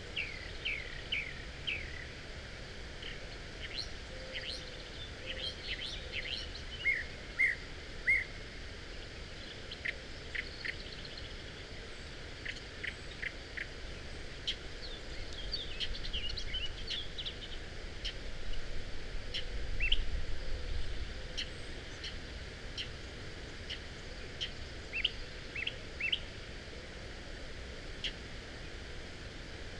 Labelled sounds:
Northern Mockingbird (Mimus polyglottos)
- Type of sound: song